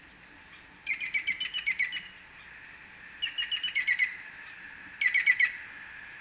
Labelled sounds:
European Green Woodpecker (Picus viridis)
- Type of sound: call, flight call
- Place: Suedsee, Laupheim, Biberach, Tübingen, Baden-Württemberg, Germany
- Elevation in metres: 500
- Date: 2023-10-03 09:01